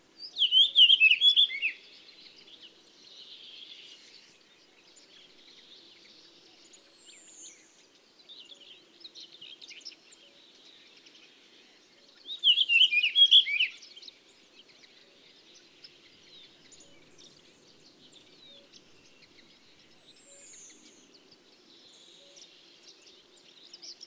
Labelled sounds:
Blue Rock Thrush (Monticola solitarius)
- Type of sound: song
- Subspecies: pandoo
- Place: Blagadarnoe, Kazakhstan
- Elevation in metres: 1078
- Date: 2011-05-24 05:33